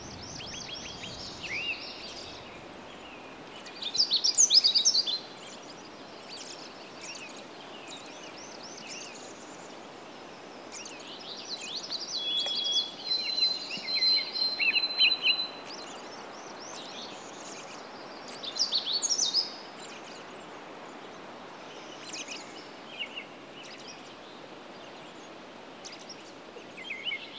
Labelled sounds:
Canada Warbler (Cardellina canadensis)
- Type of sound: song